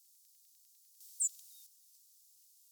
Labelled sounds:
Savannah Sparrow (Passerculus sandwichensis)
- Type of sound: call
- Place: Mexico City, Federal District, laguna de San Gregorio Atpulco, Mexico
- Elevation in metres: 2200
- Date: 2020-12-05 07:30